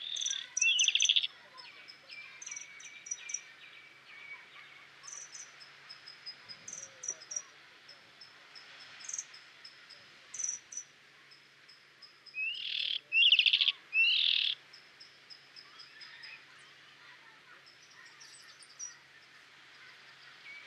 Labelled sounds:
Littoral Rock Thrush (Monticola imerina)
- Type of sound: song